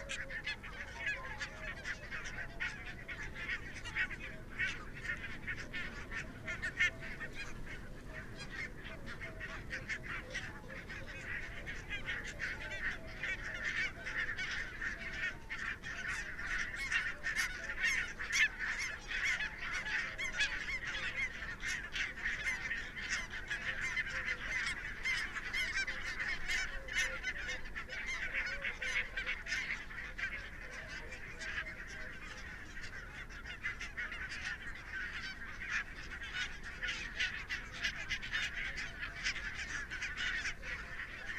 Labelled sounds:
Barnacle Goose (Branta leucopsis)